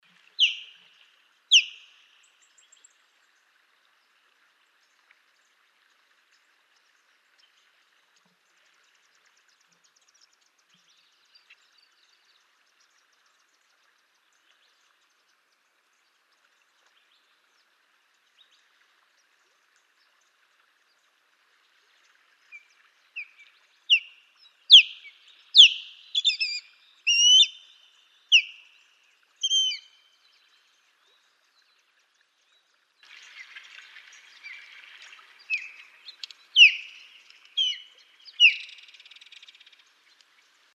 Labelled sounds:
Western Osprey (Pandion haliaetus)
- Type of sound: call
- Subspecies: carolinensis
- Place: Presa Chiculi, Rio Yaqui, Sonora, Mexico
- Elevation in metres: 40
- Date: 2014-12-12 07:48
- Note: bird contesting winter feeding territory; intervals shortened at 0:21 and 0:33; calls in flight at start, then perched twice